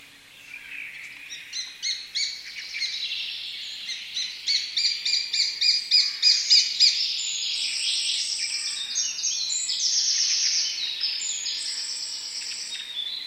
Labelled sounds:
Lesser Spotted Woodpecker (Dryobates minor)
- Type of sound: call, song
- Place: Trögden, Uppsala län, Sweden
- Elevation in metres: 10
- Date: 2019-04-19 09:39